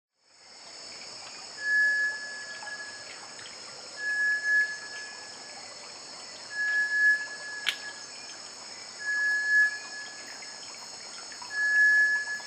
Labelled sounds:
Cinereous Tinamou (Crypturellus cinereus)
- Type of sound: song
- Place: Sinop, Mato Grosso, Brazil
- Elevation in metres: 360
- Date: 2016-08-01 18:00